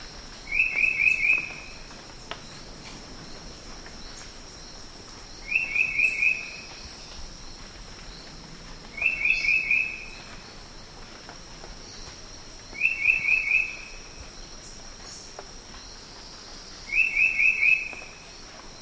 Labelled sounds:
Yellow-browed Shrike-Vireo (Vireolanius eximius)
- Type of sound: song
- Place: Otanche, Boyacá, Otanche, La Ye, Serranía de las Quinchas, Colombia
- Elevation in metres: 1450
- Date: 2006-01-07 11:45